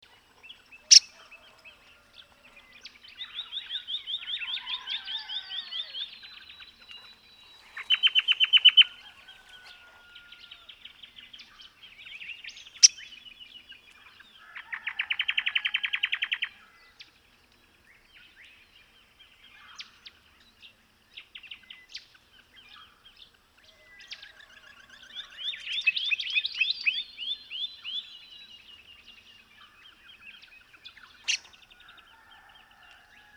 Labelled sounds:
New Caledonian Thicketbird (Cincloramphus mariae)
- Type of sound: call
- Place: Pote - Bouirou Road, France
- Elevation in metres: 240
- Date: 2015-12-19 06:00
- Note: natural vocalization; calls from one of a pair moving low in dense roadside scrub